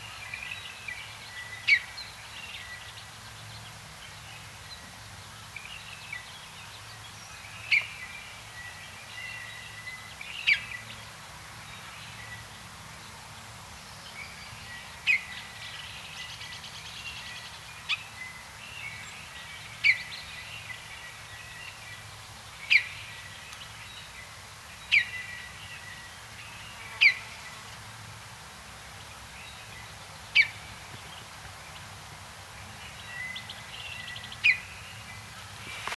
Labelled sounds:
Bullock's Oriole (Icterus bullockii)
- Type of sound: call